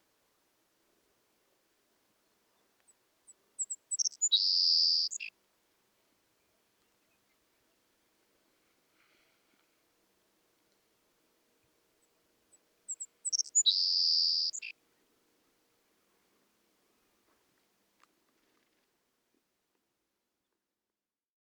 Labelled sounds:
Savannah Sparrow (Passerculus sandwichensis)
- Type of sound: song